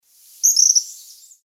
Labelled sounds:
Tropical Kingbird (Tyrannus melancholicus)
- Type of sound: song
- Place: Praia do Felix, Ubatuba, Sao Paulo, Brazil
- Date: 2004-02-18